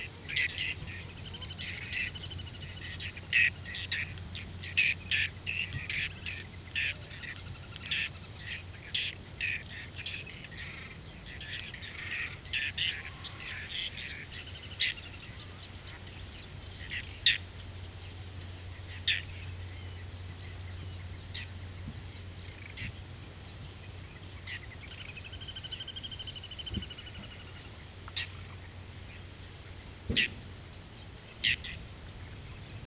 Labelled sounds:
Whiskered Tern (Chlidonias hybrida)
- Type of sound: flight call